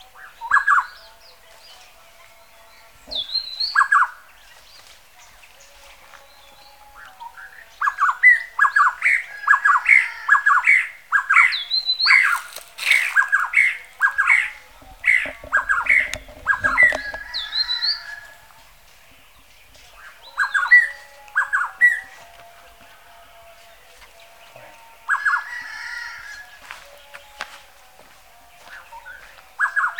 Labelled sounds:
Rusty-cheeked Scimitar Babbler (Erythrogenys erythrogenys)
- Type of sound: song
- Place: plantations near Kalaw, Myanmar
- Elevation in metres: 1500
- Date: 2019-02-20 08:13